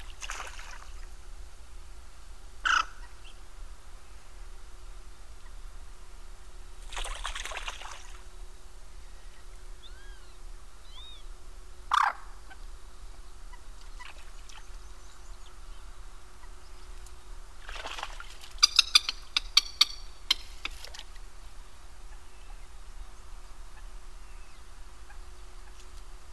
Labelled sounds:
Common Moorhen (Gallinula chloropus)
- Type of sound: call